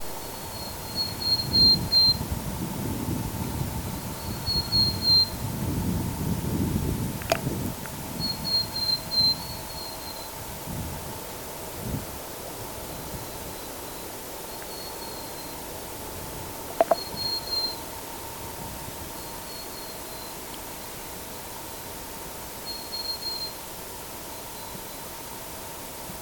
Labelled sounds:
Mountain Chickadee (Poecile gambeli)
- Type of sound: call
- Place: Table Mountain, Angeles National Forest, Los Angeles County, California, United States
- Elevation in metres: 2300
- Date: 2018-04-27 15:20
- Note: There were multiple mountain chickadees making this sound at this location. I saw some of them but not necessarily the ones on this recording. Somewhat uncommon vocalization. Recorded at the Mountain High North ski area on Table Mountain in a semi-open region with Jeffrey pine and white fir. Recorded in windy conditions. Equipment: Sony PCM-M10 and a Sennheiser MKE-400. Edits: trimmed and normalized to -3 dB. Handling noise and machinery noise (from the ski lodge) are also audible, unfortunately